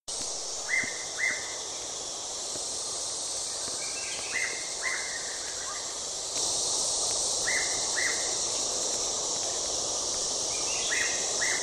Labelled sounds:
Hooded Pitta (Pitta sordida)
- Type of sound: call
- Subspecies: cucullata
- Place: Nameri NP, India
- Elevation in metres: 190
- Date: 2018-04-28 09:30